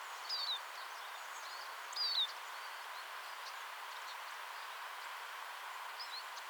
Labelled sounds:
Eurasian Siskin (Spinus spinus)
- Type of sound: call
- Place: Baikal Ringing Station, Tankhoy, Irkutsk, Russian Federation
- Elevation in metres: 440
- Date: 2018-05-17 05:42